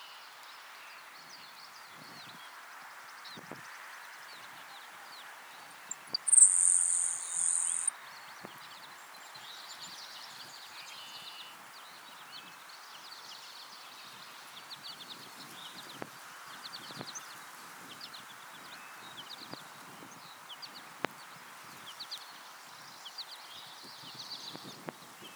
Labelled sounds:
Grasshopper Sparrow (Ammodramus savannarum)
- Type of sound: song